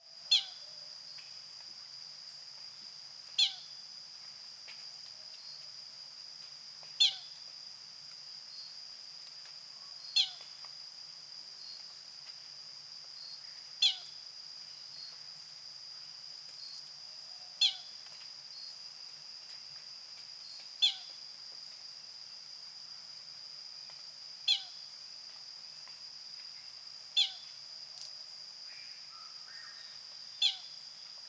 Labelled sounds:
Kinglet Manakin (Machaeropterus regulus)
- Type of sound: song
- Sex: male
- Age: adult
- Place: Camacan, Bahia, Brazil
- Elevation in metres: 190
- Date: 2021-07-17 15:02